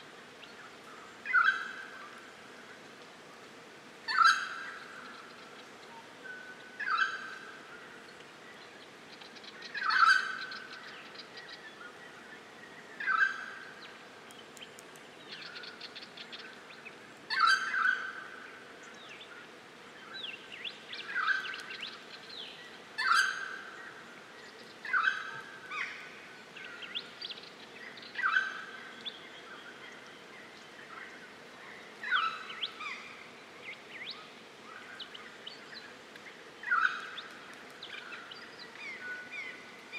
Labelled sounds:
Noisy Friarbird (Philemon corniculatus)